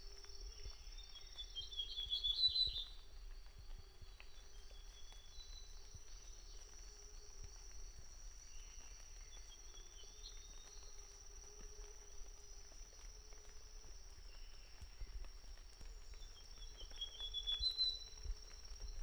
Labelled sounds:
Grey-and-gold Warbler (Myiothlypis fraseri)
- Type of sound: song
- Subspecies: ochraceicrista
- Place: sendero Bola de Oro, PN Machalilla, Manabí, Ecuador
- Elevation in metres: 240
- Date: 2021-12-16 07:00